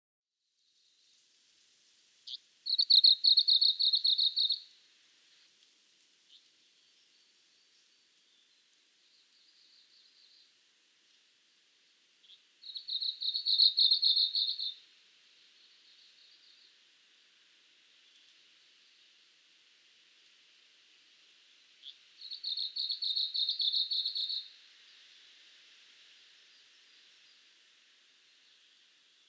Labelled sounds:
Japanese Leaf Warbler (Phylloscopus xanthodryas)
- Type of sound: call, song
- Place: Mount Fuji north side, Japan
- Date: 2015-05-19 17:00